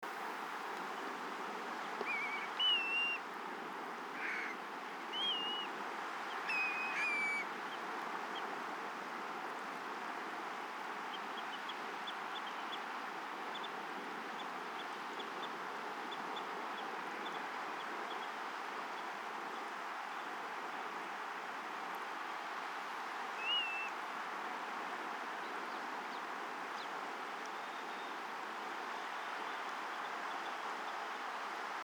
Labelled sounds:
Grey Plover (Pluvialis squatarola)
- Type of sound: call
- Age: adult
- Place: Pulau Ubin, Singapore
- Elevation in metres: 0
- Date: 2021-12-18 17:00